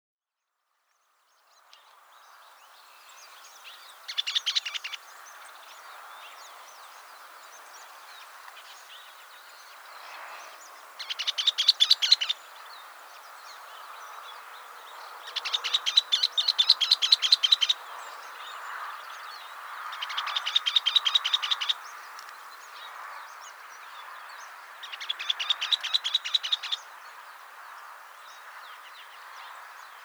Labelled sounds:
Dusky-tailed Canastero (Pseudasthenes humicola)
- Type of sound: song
- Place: Camino a Lo Abarca, Cartagena, Valparaíso, Chile
- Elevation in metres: 20
- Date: 2017-08-01 16:30